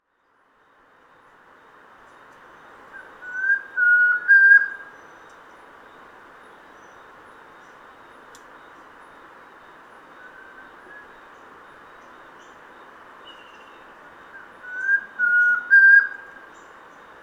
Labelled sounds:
Chestnut-crowned Antpitta (Grallaria ruficapilla)
- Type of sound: song
- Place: AICA La Patasola, Vereda Boquía, Salento, Quindio, Colombia
- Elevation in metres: 2300
- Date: 2023-01-26 07:25